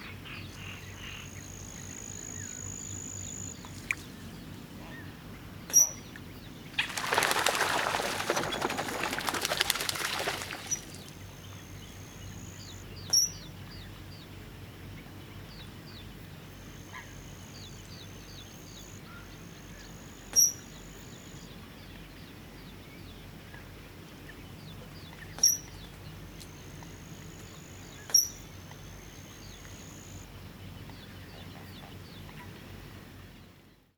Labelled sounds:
Eurasian Coot (Fulica atra)